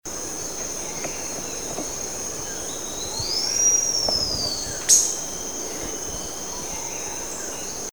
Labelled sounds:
Red-capped Manakin (Ceratopipra mentalis)
- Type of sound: song
- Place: Esmeraldas: Tesoro Escondido, Ecuador
- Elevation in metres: 240
- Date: 2021-02-17 08:57